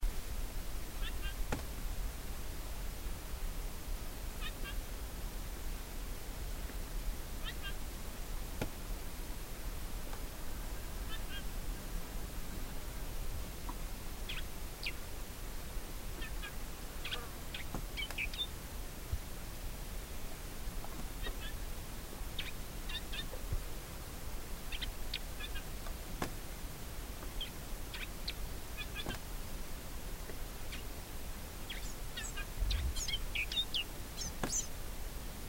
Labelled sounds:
Banded Martin (Neophedina cincta)
- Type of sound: song
- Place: Molteno, Stormberg District, Eastern Cape, South Africa
- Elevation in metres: 1300
- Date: 2017-04-28 08:30